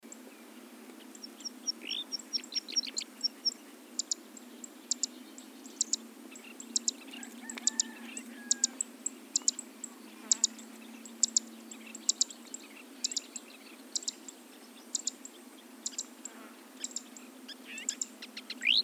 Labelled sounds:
Zitting Cisticola (Cisticola juncidis)
- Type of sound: flight call, song
- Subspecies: tinnabulans
- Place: Cambodia Phnom Krom Marsh, nr Siem Reap, Cambodia
- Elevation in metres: 10
- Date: 2013-03-13 07:00